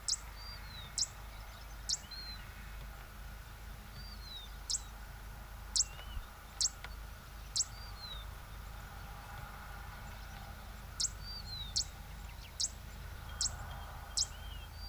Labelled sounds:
Zitting Cisticola (Cisticola juncidis)